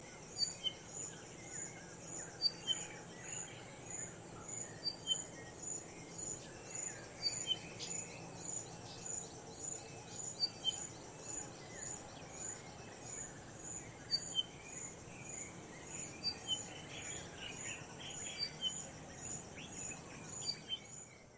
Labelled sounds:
Rufous Cisticola (Cisticola rufus)
- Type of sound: song
- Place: Sinématiali, Korhogo, Savanes District, Ivory Coast
- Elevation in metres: 320
- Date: 2017-07-05 06:30
- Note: Singing from the top of a small shea tree, in a woodland cultivated savannah. Also a short flight song (not recorded)